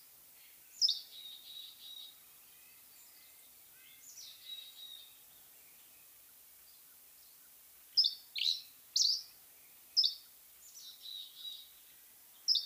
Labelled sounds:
American Dusky Flycatcher (Empidonax oberholseri)
- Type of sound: song